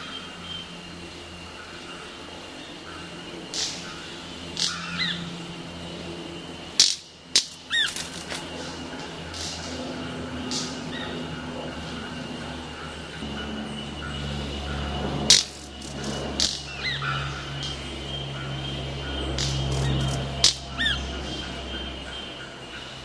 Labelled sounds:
White-bearded Manakin (Manacus manacus)
- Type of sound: call